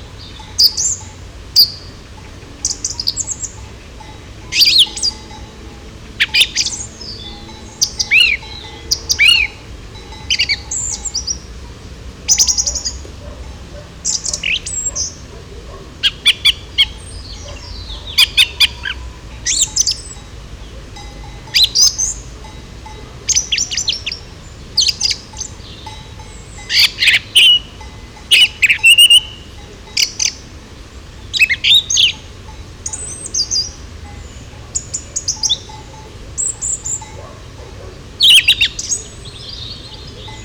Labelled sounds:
Song Thrush (Turdus philomelos)
- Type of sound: song